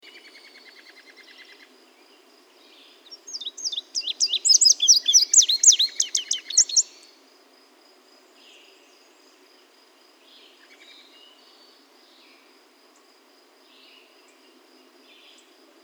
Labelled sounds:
Indigo Bunting (Passerina cyanea)
- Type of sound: song
- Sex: male
- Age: adult
- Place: Lancy Brook Wetlands Brookline / Mason, Hillsborough County, New Hampshire, United States
- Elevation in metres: 110
- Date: 2019-06-26 09:00